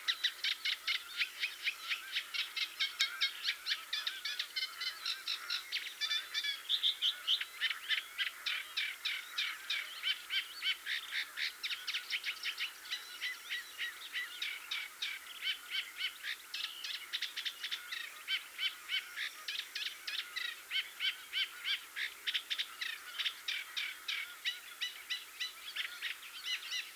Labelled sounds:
Eurasian Reed Warbler (Acrocephalus scirpaceus)
- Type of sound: song